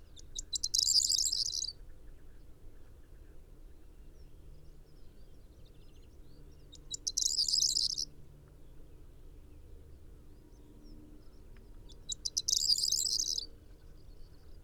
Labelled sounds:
Corn Bunting (Emberiza calandra)
- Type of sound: song